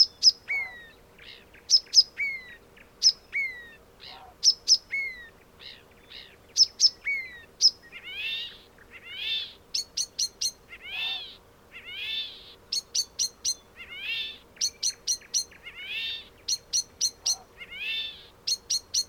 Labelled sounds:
Blyth's Reed Warbler (Acrocephalus dumetorum)
- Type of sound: song